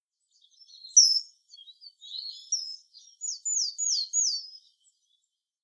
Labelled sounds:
Common Kingfisher (Alcedo atthis)
- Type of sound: flight call
- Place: Saarn-Mendener Ruhraue, Mülheim, Nordrhein-Westfalen, Germany
- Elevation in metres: 40
- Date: 2016-04-10 15:10